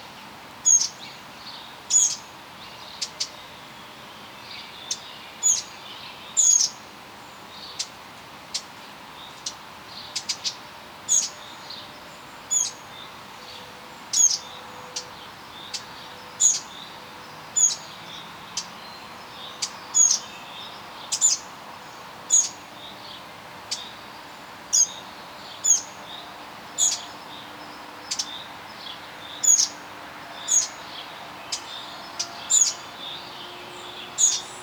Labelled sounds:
Eurasian Blackcap (Sylvia atricapilla)
- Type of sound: begging call